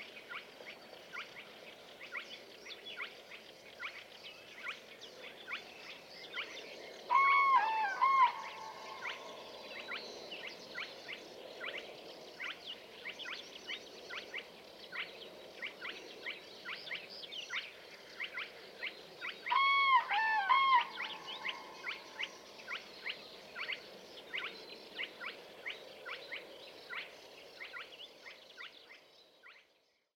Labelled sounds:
Common Crane (Grus grus)